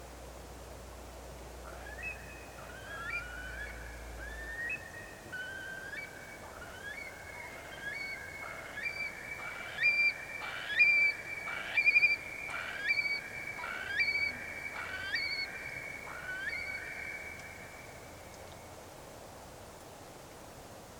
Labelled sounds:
Eurasian Curlew (Numenius arquata)
- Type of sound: call, song
- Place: Plougastel-Daoulas, Finistère, Bretagne, France
- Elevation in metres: 10
- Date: 2021-01-06 20:43
- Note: Soundtrap